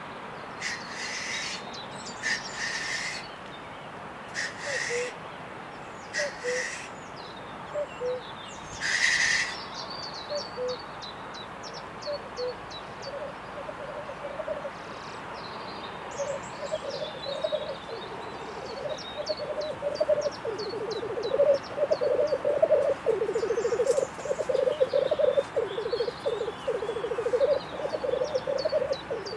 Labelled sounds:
Black Grouse (Lyrurus tetrix)
- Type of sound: song
- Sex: male
- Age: adult
- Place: Arrondissement de Briançon (near Villar-d'Arêne), Hautes-Alpes, Provence-Alpes-Côte d'Azur, France
- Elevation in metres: 2000
- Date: 2023-05-06 08:00